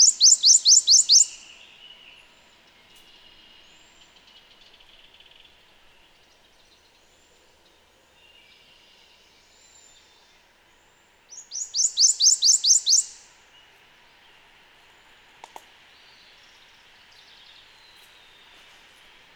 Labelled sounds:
Prothonotary Warbler (Protonotaria citrea)